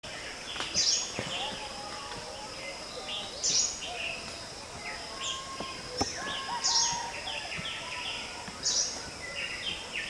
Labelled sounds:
Greenish Warbler (Phylloscopus trochiloides)
- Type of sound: call
- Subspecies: trochiloides
- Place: Tatkon, Yamethin, Naypyidaw Union Territory, Myanmar
- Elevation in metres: 750
- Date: 2015-10-19 08:30